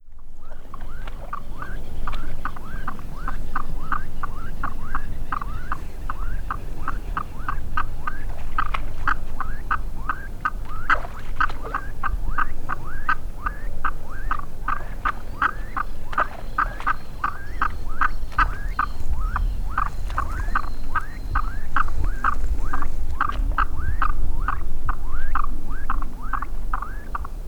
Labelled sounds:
Andean Goose (Chloephaga melanoptera)
- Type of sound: alarm call, call, flight call
- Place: Tranque La Cadellada, Batuco, Región Metropolitana, Chile
- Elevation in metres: 500
- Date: 2019-05-18 12:00
- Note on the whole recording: A pair emit these call, one of them with a deep bass notes and the other geese, a high pitched call. Such interesting dialogue